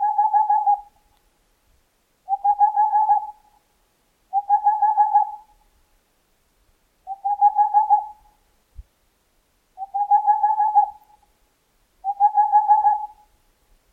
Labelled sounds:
Boreal Owl (Aegolius funereus)
- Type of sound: song